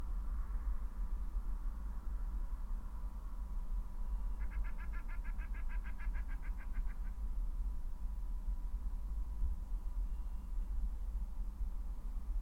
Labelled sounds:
Common Shelduck (Tadorna tadorna)
- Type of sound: nocturnal flight call
- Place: Great Britain, North Yorkshire, England, United Kingdom
- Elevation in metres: 30
- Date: 2021-03-23 22:00